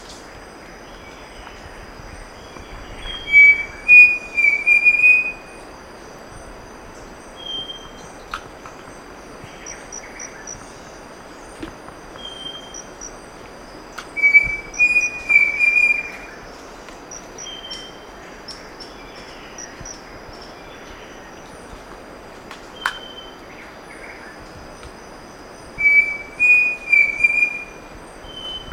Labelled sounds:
Pavonine Cuckoo (Dromococcyx pavoninus)
- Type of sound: song
- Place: Vda San Alberto--Ravine Forest, Colombia
- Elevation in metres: 1100
- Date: 2019-04-10 09:04